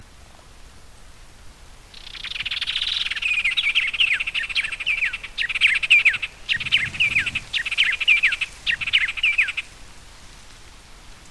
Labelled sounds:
White-rumped Tanager (Cypsnagra hirundinacea)
- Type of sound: ID certainty 100%. (Archiv. tape 371 side A track 6 seq. B)